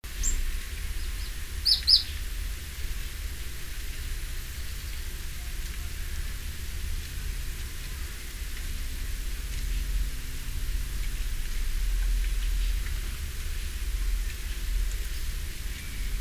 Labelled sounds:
Great Tit (Parus major)
- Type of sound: call
- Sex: male
- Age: juvenile
- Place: Warszawa (near Warsaw), Warszawa, Masovian Voivodeship, Poland
- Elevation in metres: 80
- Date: 2013-10-10 11:30
- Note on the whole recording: "Rusian" type. In this autumn first time heared on 2013-10-08 3 times in the flocks moving to the SW throughout the wildlife corridor - riverside forests of Vistula River. Last time in the spring was heard on 2013-04-24 - bird was moving to the NE in the small flock and not recognized as intruder by stationary birds - rather like other unrelated species